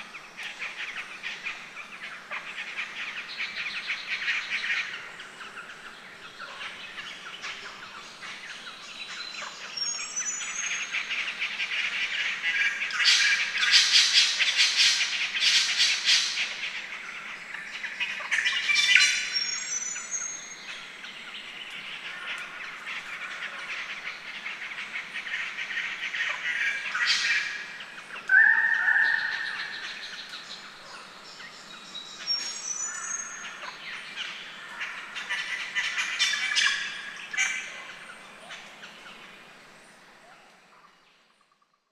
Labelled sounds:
Spangled Drongo (Dicrurus bracteatus)